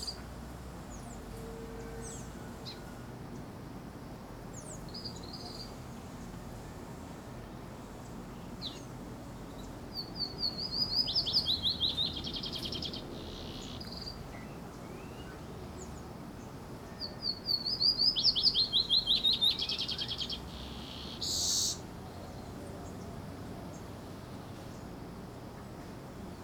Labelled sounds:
Morelet's Seedeater (Sporophila morelleti)
- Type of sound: song